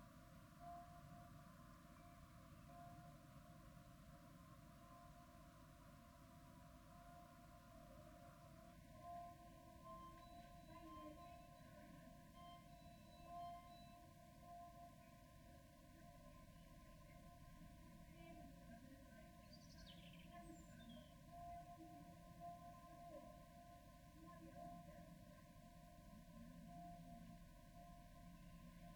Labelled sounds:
Common Blackbird (Turdus merula)